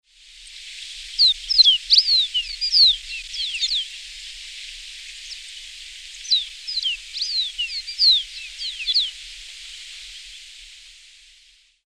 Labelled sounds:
Marsh Seedeater (Sporophila palustris)
- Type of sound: song
- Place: Las Cruces, Gualeguaychu, Entre Rios, Argentina
- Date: 2001-02-12